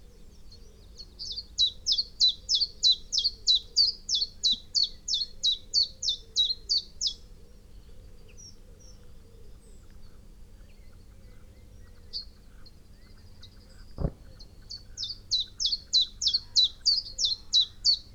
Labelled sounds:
Common Chiffchaff (Phylloscopus collybita)